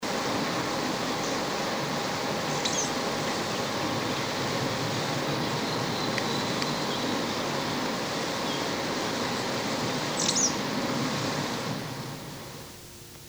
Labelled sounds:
Unstreaked Tit-Tyrant (Uromyias agraphia)
- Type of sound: call
- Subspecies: squamiger
- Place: Huánuco: Carpish Tunnel, Peru
- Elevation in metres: 2760
- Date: 1983-08-08